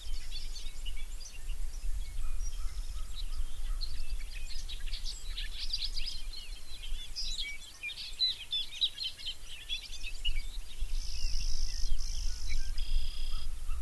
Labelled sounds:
Bobolink (Dolichonyx oryzivorus)
- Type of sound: song